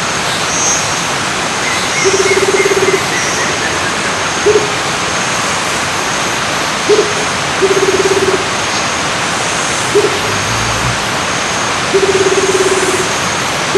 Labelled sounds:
Rufous Motmot (Baryphthengus martii)